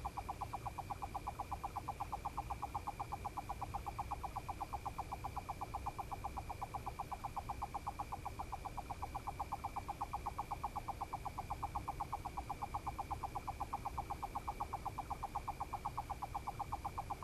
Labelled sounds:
Red-necked Nightjar (Caprimulgus ruficollis)